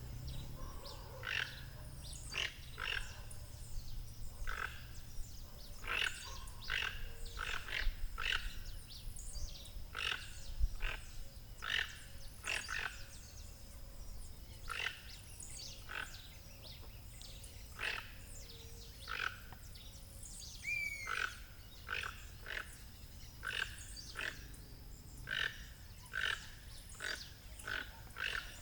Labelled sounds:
Toco Toucan (Ramphastos toco)
- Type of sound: song